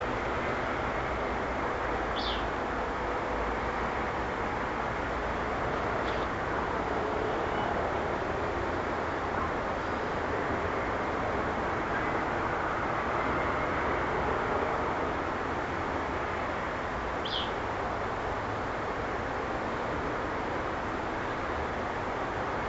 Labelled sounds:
Mountain Elaenia (Elaenia frantzii)
- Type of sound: call
- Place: Cardenal Quintero, Mérida, Venezuela
- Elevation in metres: 2000
- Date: 2011-03-06 09:30